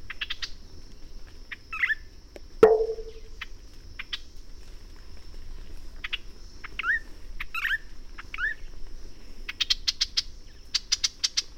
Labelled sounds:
Long-billed Wren (Cantorchilus longirostris)